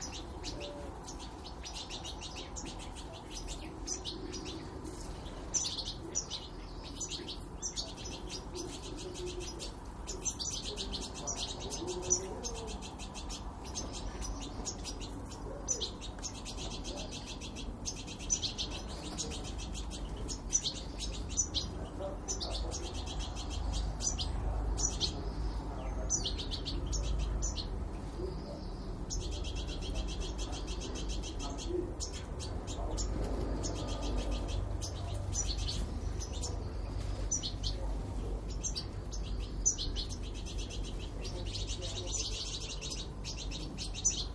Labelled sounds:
European Goldfinch (Carduelis carduelis)